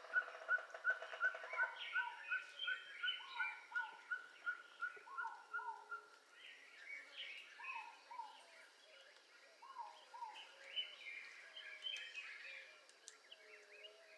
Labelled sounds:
Ferruginous Pygmy Owl (Glaucidium brasilianum)
- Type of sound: song